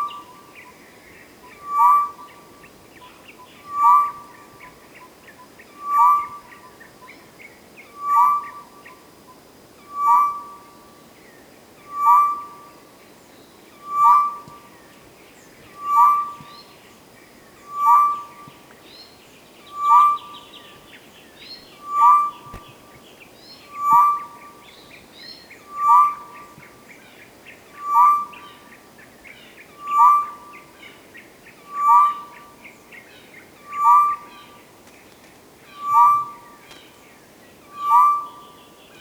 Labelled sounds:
Tropical Boubou (Laniarius major)
- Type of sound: song